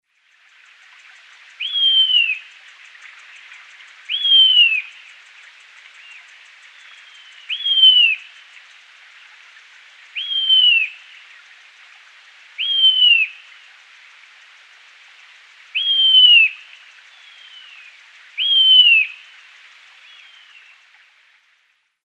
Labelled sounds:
Tufted Antshrike (Mackenziaena severa)
- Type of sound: song
- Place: PN Iguazu-Yacaratia, Misiones, Argentina
- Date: 1994-02-06